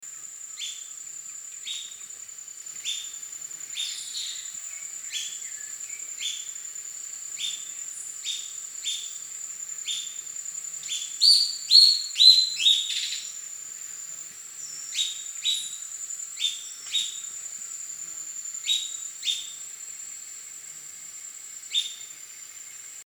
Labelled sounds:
Olivaceous Woodcreeper (Sittasomus griseicapillus)
- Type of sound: call, flight call, song
- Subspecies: sylviellus
- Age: adult
- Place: Uruçuca, Uruçuca, Bahia, Brazil
- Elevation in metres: 150
- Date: 2021-01-22 09:00